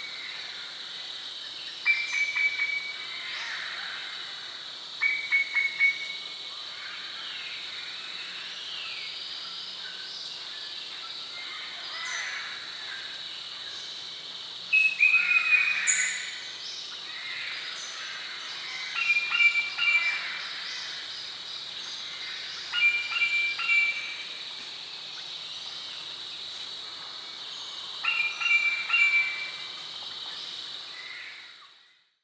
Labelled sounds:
Crimson Rosella (Platycercus elegans)
- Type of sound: song